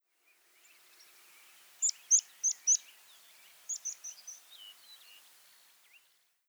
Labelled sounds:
Meadow Pipit (Anthus pratensis)
- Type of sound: call
- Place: Rõude, Lääne-Nigula Parish, Lääne maakond, Estonia
- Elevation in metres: 10
- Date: 2021-04-19 18:30